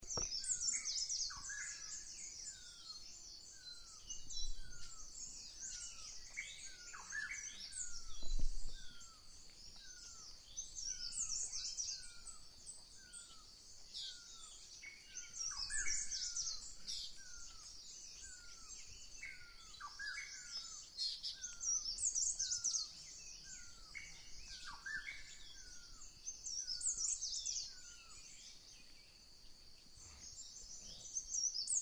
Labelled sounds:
Nepal Fulvetta (Alcippe nipalensis)
- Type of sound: call
- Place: Bhaktapur (near Mahamanjushree Nagarkot), Bagmati, Central Development Region, Nepal
- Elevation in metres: 1800
- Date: 2017-06-20 06:30